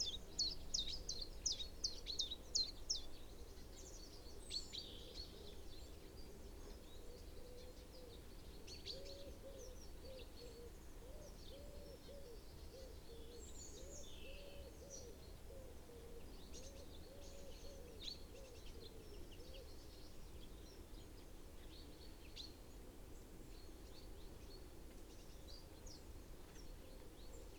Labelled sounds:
Common Chiffchaff (Phylloscopus collybita)
- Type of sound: song
- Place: Ryedale District (near West Lutton), North Yorkshire, England, United Kingdom
- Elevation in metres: 100
- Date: 2015-09-18 08:06